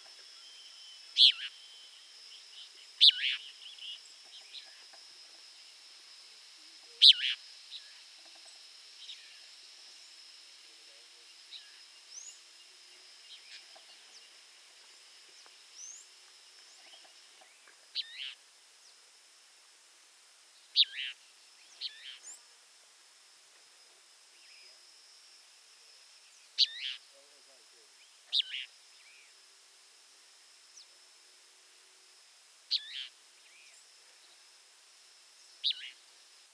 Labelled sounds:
Lesser Elaenia (Elaenia chiriquensis)